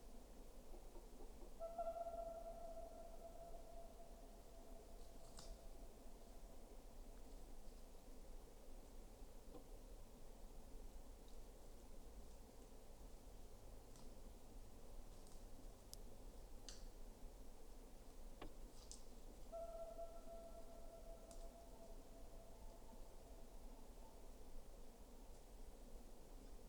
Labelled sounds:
Whooper Swan (Cygnus cygnus)
- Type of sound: flight call